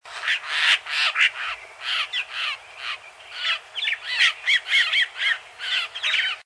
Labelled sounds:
Red-rumped Cacique (Cacicus haemorrhous)
- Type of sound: call
- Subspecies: affinis
- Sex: female
- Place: Reserva Esmeralda, Guaraní, Misiónes, Argentina
- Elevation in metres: 400
- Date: 2004-11-29 07:30
- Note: Nesting colony with about 20 nests. Eight females were building nests. Calls are mostly from those females